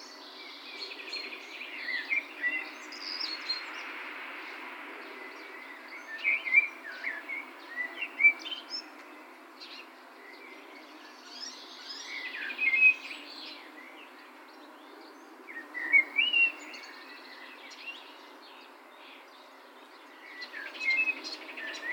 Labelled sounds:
Common Blackbird (Turdus merula)